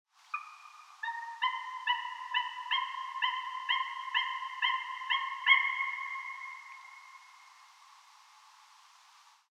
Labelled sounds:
White-tailed Eagle (Haliaeetus albicilla)
- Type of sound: nocturnal flight call, song
- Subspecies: albicilla
- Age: adult
- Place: Gmina Leszno (near Leszno), Powiat warszawski zachodni, mazowieckie, Poland
- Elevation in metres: 90
- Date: 2021-02-23 01:00